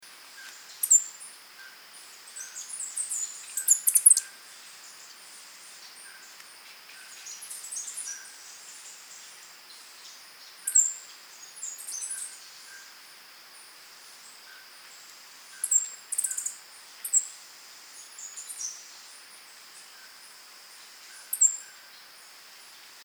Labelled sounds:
Black-cheeked Warbler (Basileuterus melanogenys)
- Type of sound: call, song
- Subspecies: melanogenys
- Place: Providencia Rd, Los Quetzales NP, San José, Costa Rica
- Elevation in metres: 2900
- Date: 2019-02-14